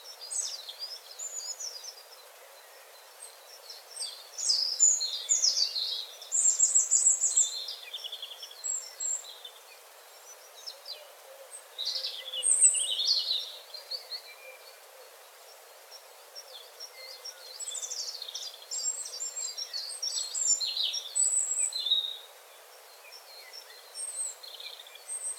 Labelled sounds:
European Robin (Erithacus rubecula)